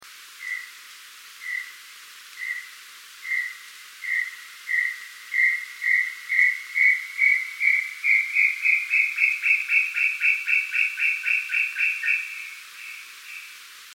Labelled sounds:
Brown Tinamou (Crypturellus obsoletus)
- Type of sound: song
- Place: Gleba maior Reserva Biológica Estadual do Sassafrás, Doutor Pedrinho, Santa Catarina, Brazil
- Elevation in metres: 920
- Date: 2008-06-05